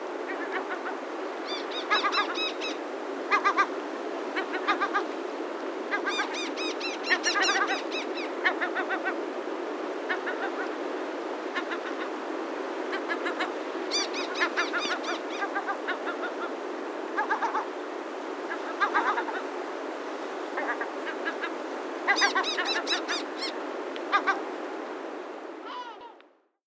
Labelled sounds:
Eleonora's Falcon (Falco eleonorae)
- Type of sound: flight call
- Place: Carloforte, Provincia di Carbonia-Iglesias, Sardegna, Italy
- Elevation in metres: 10
- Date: 2017-05-09 16:00